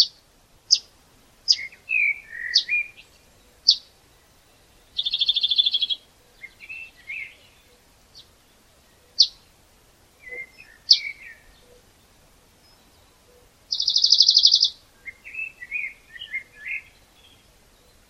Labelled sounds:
Eastern Bonelli's Warbler (Phylloscopus orientalis)